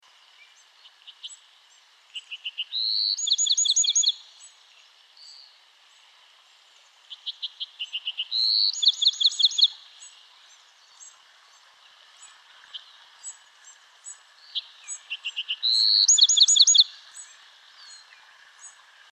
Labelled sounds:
Bewick's Wren (Thryomanes bewickii)
- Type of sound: song
- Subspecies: charienturus
- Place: Mike's Sky Rancho, Sierra San Pedro Martir, Baja California, Mexico
- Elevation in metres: 1200
- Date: 2021-05-18 08:52